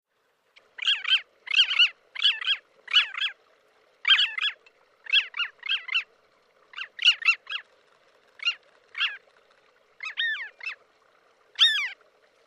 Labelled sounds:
Long-tailed Jaeger (Stercorarius longicaudus)
- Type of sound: allarmcall
- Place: Njulla, Abisko, Lappland, Sweden
- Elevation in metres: 800
- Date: 2008-06-21
- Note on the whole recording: Pair at nest